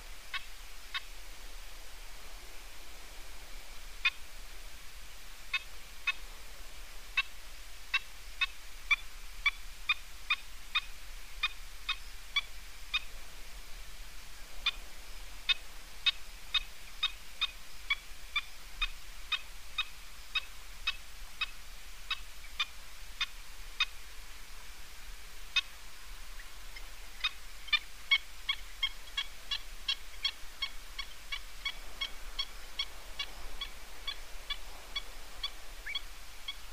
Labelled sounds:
Black-winged Stilt (Himantopus himantopus)
- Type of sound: call